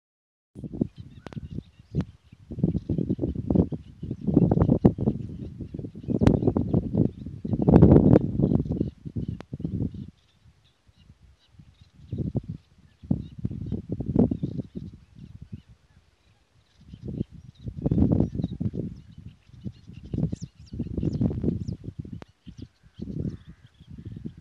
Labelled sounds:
Eurasian Reed Warbler (Acrocephalus scirpaceus)
- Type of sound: song
- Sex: male
- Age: adult
- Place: Aşağıtırtar, Yalvaç, Isparta, Turkey
- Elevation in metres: 900
- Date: 2017-04-13 07:30